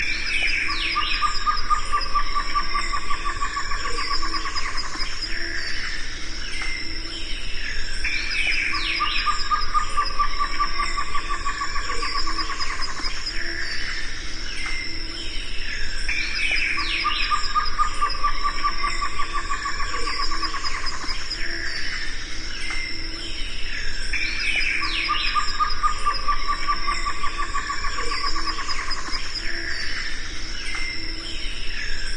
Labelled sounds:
Great Antshrike (Taraba major)
- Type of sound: song
- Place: Hotel Tinamú Birding Nature Reserve, Colombia
- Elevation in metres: 1000
- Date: 2016-08-21 06:30